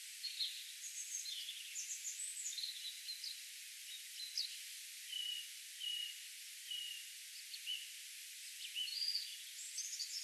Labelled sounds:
European Robin (Erithacus rubecula)
- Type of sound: song